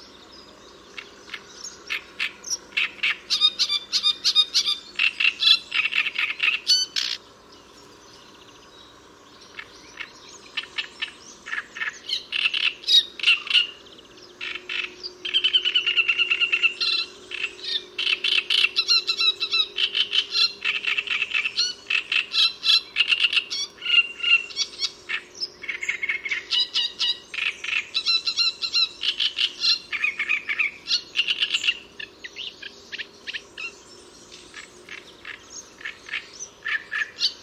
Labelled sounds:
Great Reed Warbler (Acrocephalus arundinaceus)
- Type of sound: song